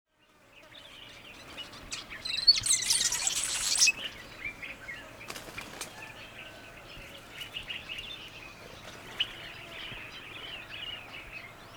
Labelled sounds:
Little Weaver (Ploceus luteolus)
- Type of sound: song
- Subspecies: kavirondensis
- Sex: male
- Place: Samia Hills south, Busia County, Kenya
- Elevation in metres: 1300
- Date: 2020-03-03 10:40